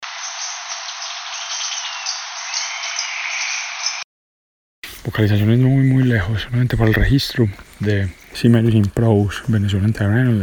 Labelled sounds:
Spectacled Tyrannulet (Zimmerius improbus)
- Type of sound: song
- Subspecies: tamae
- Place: Cesar, Manaure, Serranía del Perijá, arriba de El Cinco, Colombia
- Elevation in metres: 2400
- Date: 2016-08-10 09:00
- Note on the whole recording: This voice for Zimmerius improbus (Spcious/Venezuelan Tyrannulet) in Perijá is completely different from what I know from the Santa Marta Mountains in Colombia but closer to the improbus recordings from Venezuela here in XC. Here in Perijá it had always double notes... the new Proaves book says ssp. nov. for Perijá.... ????